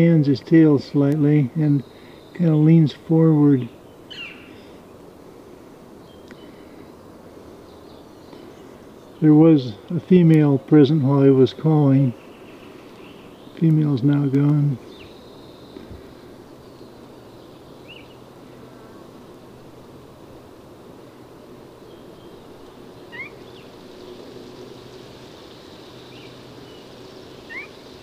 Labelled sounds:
Phainopepla (Phainopepla nitens)
- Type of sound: call